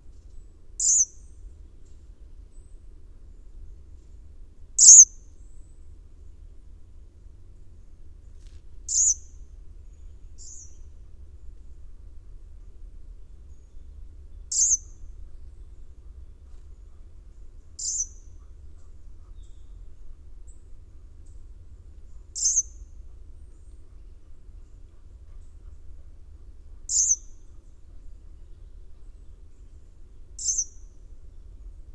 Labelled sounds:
Golden-browed Warbler (Basileuterus belli)
- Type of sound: call